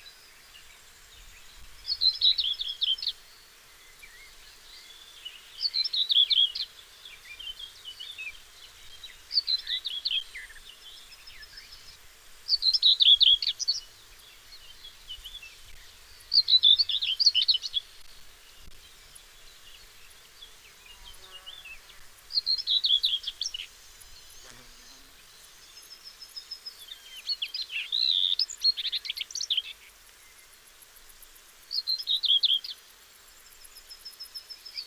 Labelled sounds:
Common Whitethroat (Curruca communis)